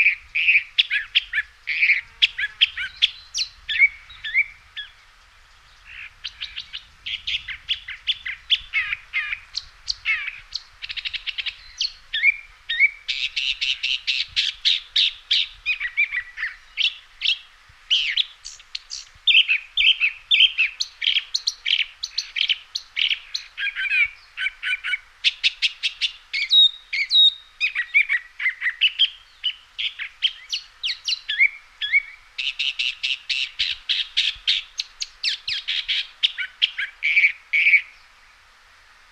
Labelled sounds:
California Thrasher (Toxostoma redivivum)
- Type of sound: ID certainty 100%. (Archiv. tape 500 side A track 481 seq. A)